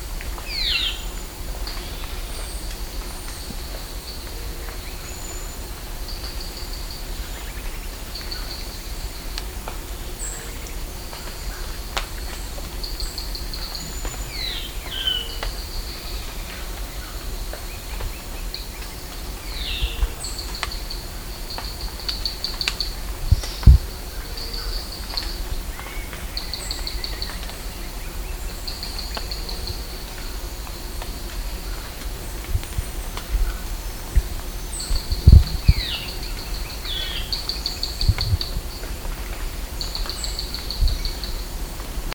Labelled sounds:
Band-tailed Manakin (Pipra fasciicauda)
- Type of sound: song